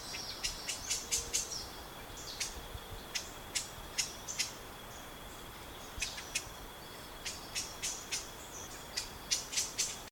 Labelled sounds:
Red-crowned Ant Tanager (Habia rubica)
- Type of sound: alarm call, song
- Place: São Bento do Sul, Santa Catarina, Brazil
- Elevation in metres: 240
- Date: 2020-04-11 07:30
- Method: field recording, in the hand
- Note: APA RIO VERMELHO HUMBOLDT